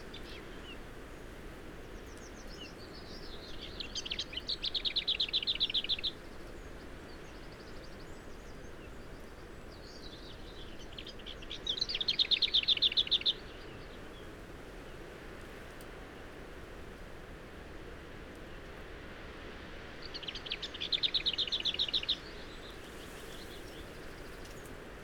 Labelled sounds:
Lesser Whitethroat (Curruca curruca)
- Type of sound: song